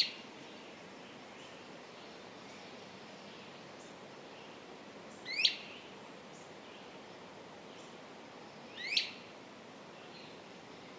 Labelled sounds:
Great Crested Flycatcher (Myiarchus crinitus)
- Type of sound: call